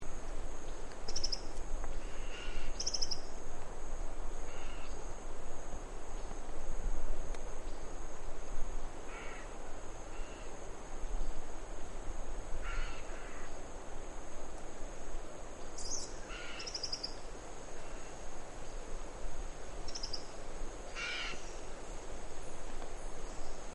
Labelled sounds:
Swallow-winged Puffbird (Chelidoptera tenebrosa)
- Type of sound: call
- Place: Brazil Cristalino Jungle Lodge, MT, Brazil
- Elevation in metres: 260
- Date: 2011-09-11 16:19